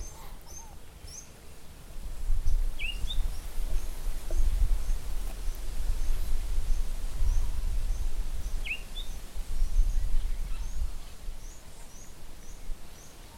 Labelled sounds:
Yellow Oriole (Icterus nigrogularis)
- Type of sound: song